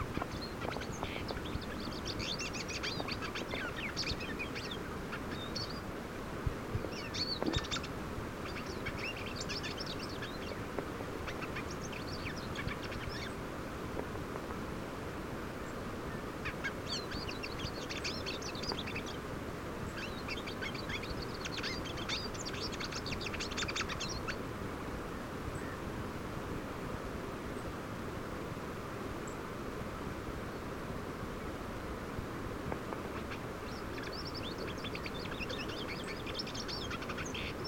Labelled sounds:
Andean Siskin (Spinus spinescens)
- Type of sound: song